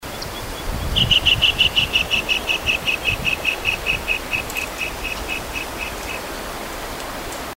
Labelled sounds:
White-throated Kingfisher (Halcyon smyrnensis)
- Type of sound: flight call
- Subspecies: smyrnensis
- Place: Dhikala Forest Rest House, Jim Corbett National Park, Uttaranchal, India
- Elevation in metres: 600
- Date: 2011-03-05